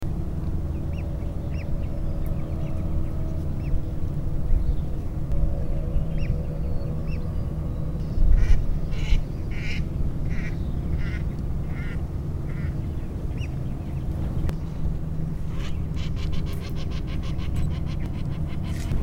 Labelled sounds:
Sunda Teal (Anas gibberifrons)
- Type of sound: alarm call, flight call
- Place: Serangan island (south), Bali, Indonesia
- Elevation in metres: 0
- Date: 2016-09-30 10:00
- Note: alarm calls, then at the end flight alarm call (taking off)